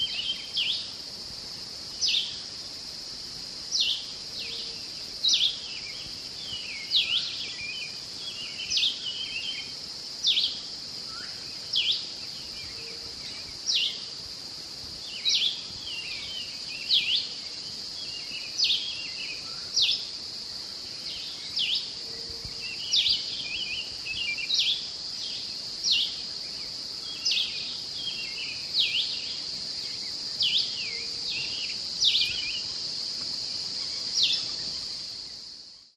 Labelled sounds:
Chivi Vireo (Vireo chivi)
- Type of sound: song